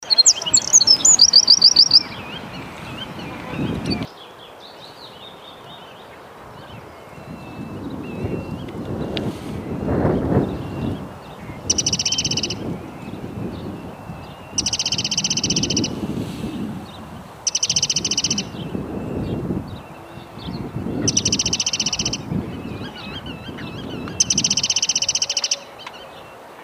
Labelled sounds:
Eurasian Wren (Troglodytes troglodytes)
- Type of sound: song
- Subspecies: troglodytes
- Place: Buytenpark, Zoetermeer, Netherlands
- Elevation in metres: 0
- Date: 2010-04-14 20:03
- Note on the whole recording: bird seen, same bird as 61527xc